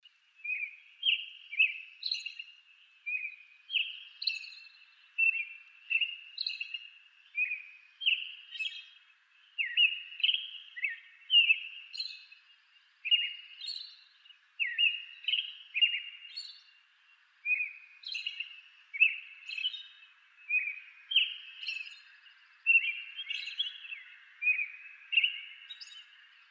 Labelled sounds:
American Robin (Turdus migratorius)
- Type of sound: song
- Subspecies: propinquus
- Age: adult
- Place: Provo River Valley, Wasatch County, Utah, United States
- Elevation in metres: 2400
- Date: 2018-06-16 04:18
- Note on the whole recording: Shady Dell CG; individual no 2 recorded this morning